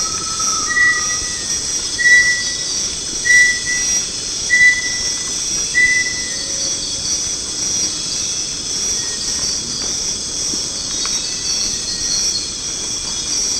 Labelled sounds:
Bartlett's Tinamou (Crypturellus bartletti)
- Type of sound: song